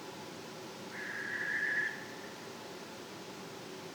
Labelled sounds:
Western Barn Owl (Tyto alba)
- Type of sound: nocturnal flight call
- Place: Droué, Loir-et-Cher, Centre-Val de Loire, France
- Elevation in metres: 160
- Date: 2021-03-02 23:00